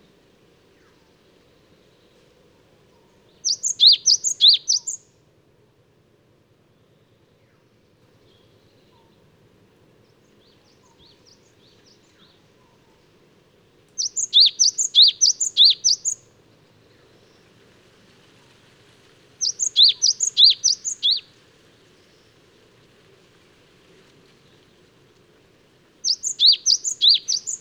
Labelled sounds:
Japanese Tit (Parus minor)